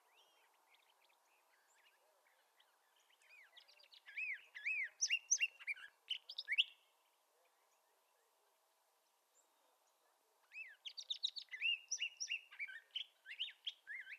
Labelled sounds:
Curve-billed Thrasher (Toxostoma curvirostre)
- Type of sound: song